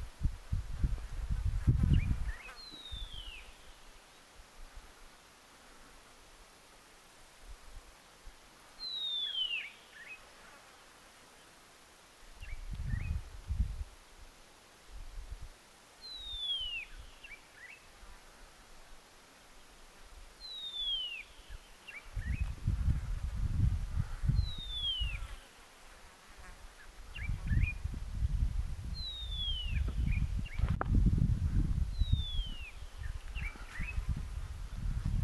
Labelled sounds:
Eastern Long-billed Lark (Certhilauda semitorquata)
- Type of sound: call